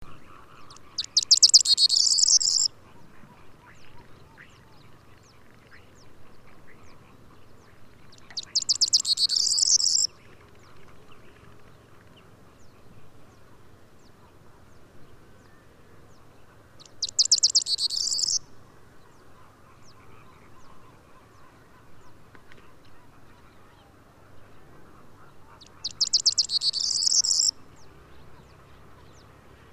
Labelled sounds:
Corn Bunting (Emberiza calandra)
- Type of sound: song
- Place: Oristano, Sardinia, Italy
- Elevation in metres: 0
- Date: 2007-04-07